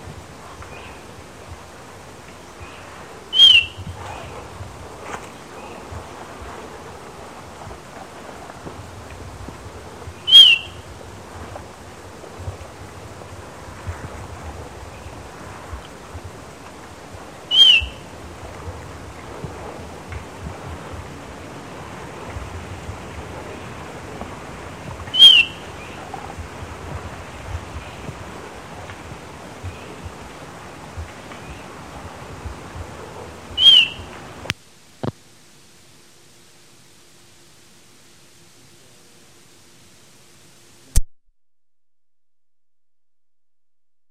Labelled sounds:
Ochre-fronted Antpitta (Grallaricula ochraceifrons)
- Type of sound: song